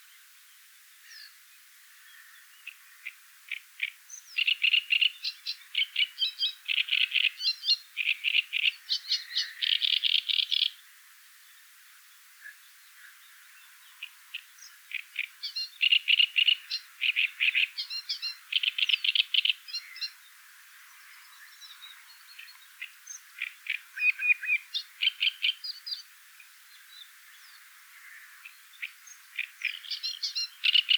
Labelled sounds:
Great Reed Warbler (Acrocephalus arundinaceus)
- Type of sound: song